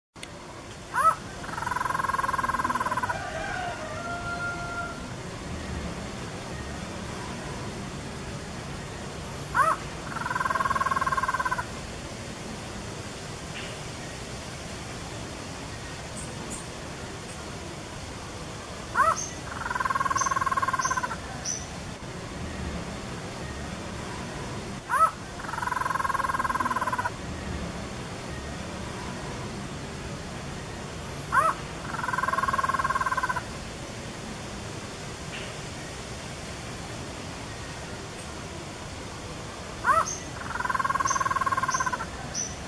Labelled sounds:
Castelnau's Antshrike (Thamnophilus cryptoleucus)
- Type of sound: song, música, voces humanas
- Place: Leticia, Leticia, Amazonas, Colombia
- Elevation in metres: 90
- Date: 2018-08-10 10:00